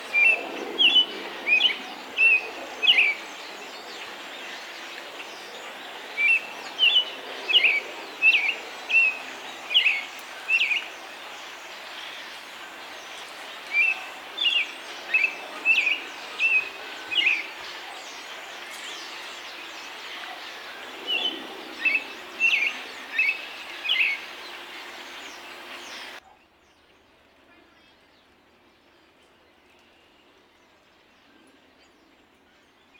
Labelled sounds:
American Robin (Turdus migratorius)
- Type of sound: song
- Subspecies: migratorius
- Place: Oscawana, Croton, New York, United States
- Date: 2016-03-11 17:30